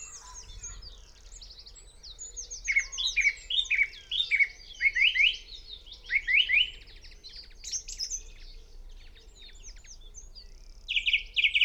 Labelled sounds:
Song Thrush (Turdus philomelos)
- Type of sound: song